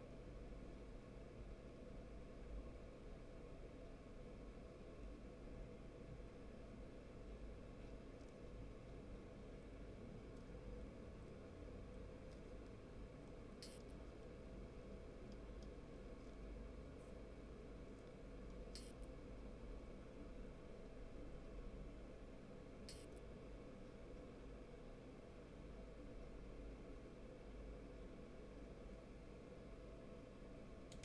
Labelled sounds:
More-modest Plump Bush-cricket (Isophya modestior)
- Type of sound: calling song